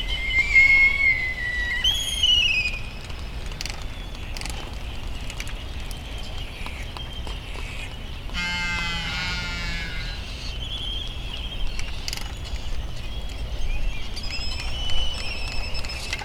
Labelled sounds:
Laysan Albatross (Phoebastria immutabilis)